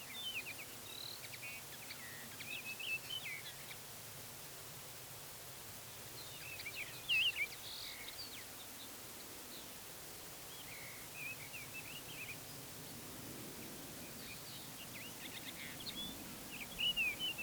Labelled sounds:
Mistle Thrush (Turdus viscivorus)